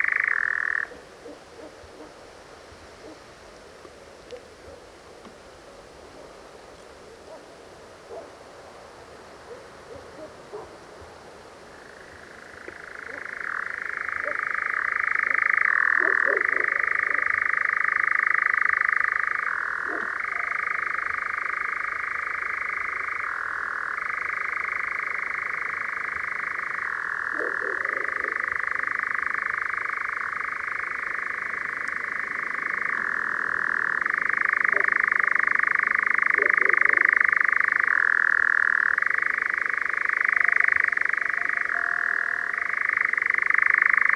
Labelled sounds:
European Nightjar (Caprimulgus europaeus)
- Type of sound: song